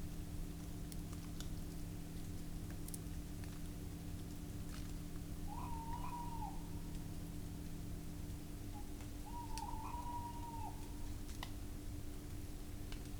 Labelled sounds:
Tawny Owl (Strix aluco)
- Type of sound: call